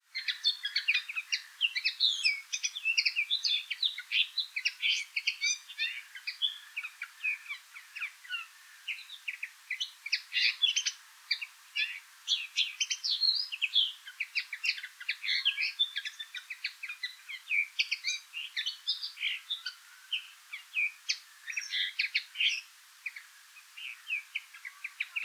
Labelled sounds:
Common Linnet (Linaria cannabina)
- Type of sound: song
- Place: Karlsruhe (near Eggenstein-Leopoldshafen), Karlsruhe, Baden-Württemberg, Germany
- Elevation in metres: 110
- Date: 2018-12-25 15:00